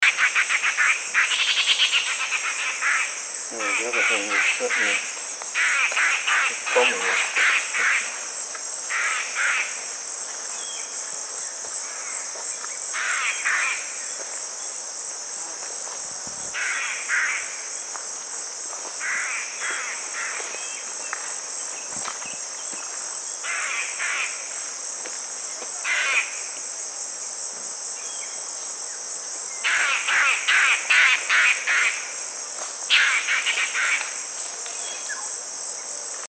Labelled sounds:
Broad-billed Roller (Eurystomus glaucurus)
- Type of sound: call
- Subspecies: suahelicus
- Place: Dzalamyama - s of lodge nr dambo, Central Region, Malawi
- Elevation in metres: 1200
- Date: 2015-12-12 15:29